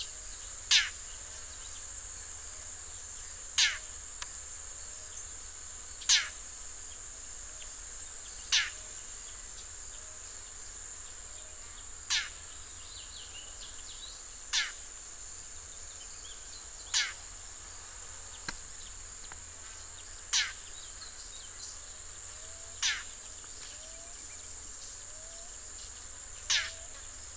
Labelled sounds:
Yellow-breasted Chat (Icteria virens)
- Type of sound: alarm call
- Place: Topolobampo, Ahome, Sinaloa, Mexico
- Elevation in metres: 0
- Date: 2019-09-18 09:30